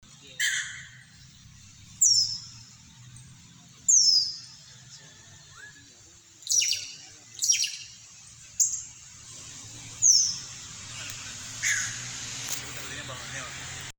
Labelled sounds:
Yellow-crowned Night Heron (Nyctanassa violacea)
- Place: Parque Don Bosco (near Manta), Manta, Manabí, Ecuador
- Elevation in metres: 10
- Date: 2022-06-20 17:48